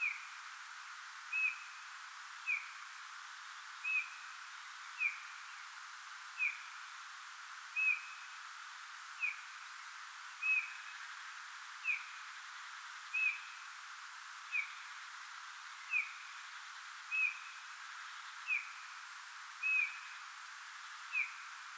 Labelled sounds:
Eurasian Bullfinch (Pyrrhula pyrrhula)